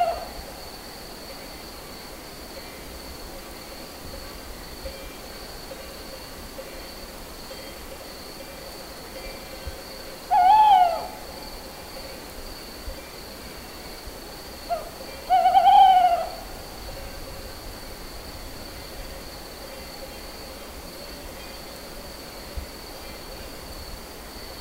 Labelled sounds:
Tawny Owl (Strix aluco)
- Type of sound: song